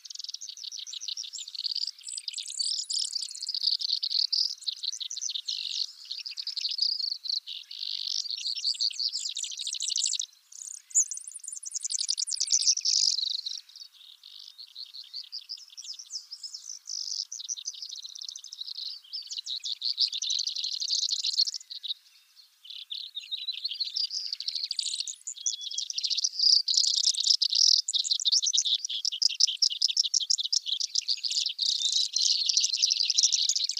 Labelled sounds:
Brewer's Sparrow (Spizella breweri)